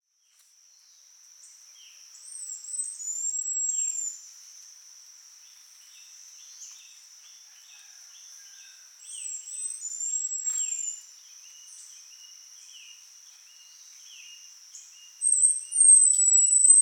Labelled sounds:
Bicol Ground Warbler (Robsonius sorsogonensis)
- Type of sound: call, subsong
- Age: adult
- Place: Real, Quezon, Calabarzon, Philippines
- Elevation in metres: 650
- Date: 2023-07-01 10:30